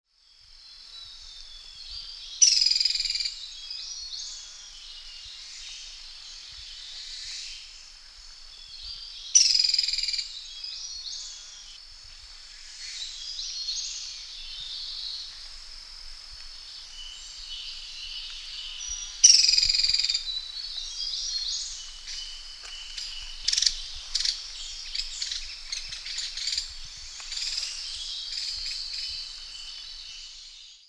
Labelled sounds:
Sulawesi Pygmy Woodpecker (Yungipicus temminckii)
- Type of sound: song
- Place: Lore Lindu National Park, Sulawesi, Indonesia
- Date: 2008-09-17